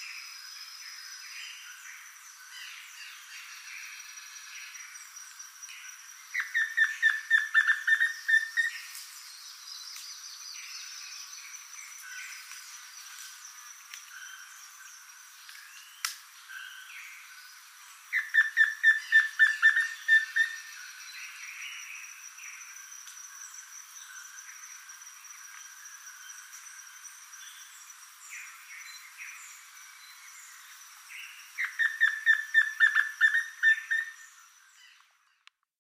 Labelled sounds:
Wing-barred Piprites (Piprites chloris)
- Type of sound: song